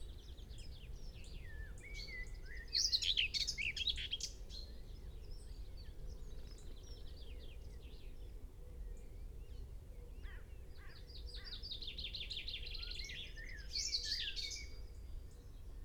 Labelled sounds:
Common Whitethroat (Curruca communis)
- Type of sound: song
- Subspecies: communis
- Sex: male
- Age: adult
- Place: Ryedale District, (near Helperthorpe), North Yorkshire, England, United Kingdom
- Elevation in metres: 80
- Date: 2019-06-27 07:29
- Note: Whitethroat song ... not filtered ... parabolic ... background noise